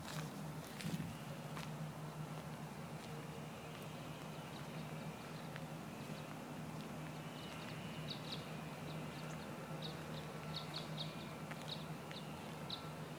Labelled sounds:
Red Crossbill (Loxia curvirostra)
- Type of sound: call
- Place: University of Wyoming (near Laramie), Albany, Wyoming, United States
- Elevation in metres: 2200
- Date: 2014-09-02 08:30
- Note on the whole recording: No modification of recording. Birds at top of spruce tree in a fairly open but forested cemetery Birds foraging initially then began calling more rapidly before leaving tree Mostly juveniles, though a few adults seen Two call types present in recording -- type 2 and 5